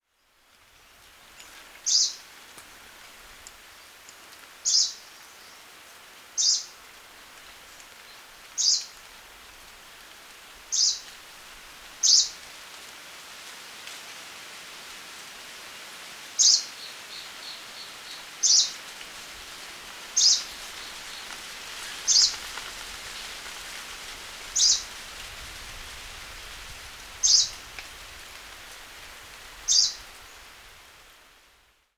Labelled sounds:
Greenish Warbler (Phylloscopus trochiloides)
- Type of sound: call
- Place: KM21 Ridge Trail, Doi Angkhang, Chiang Mai, Thailand
- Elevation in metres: 1600
- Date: 2016-12-27 09:42